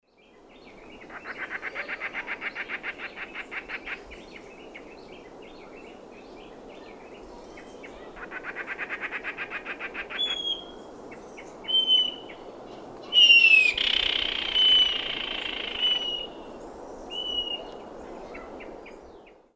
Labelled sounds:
Yellow-billed Cacique (Amblycercus holosericeus)
- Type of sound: call, duet
- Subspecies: australis
- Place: Napo: 'Cabañas San Isidro', 1-2 km SW Cosanga, Ecuador
- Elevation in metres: 2050